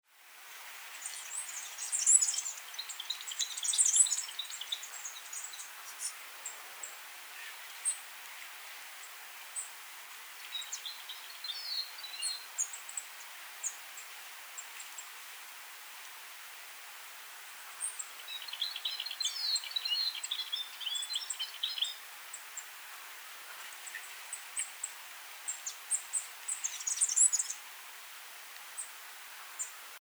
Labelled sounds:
Blue-backed Conebill (Conirostrum sitticolor)
- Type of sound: song
- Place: Parque Natural Los Nevados, Colombia
- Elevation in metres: 2500
- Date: 2017-02-08 09:57
- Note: Habitat: elfin forest, shrubland, pasture